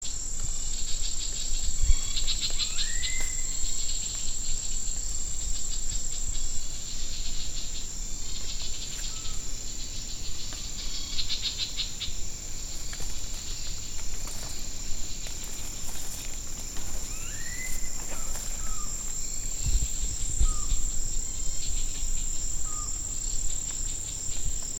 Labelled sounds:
Black-faced Cotinga (Conioptilon mcilhennyi)
- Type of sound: call
- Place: Eco Amazonía Lodge, Madre de Dios, Peru
- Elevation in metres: 190
- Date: 2012-12-01 10:00
- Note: A bird high in a canopy tree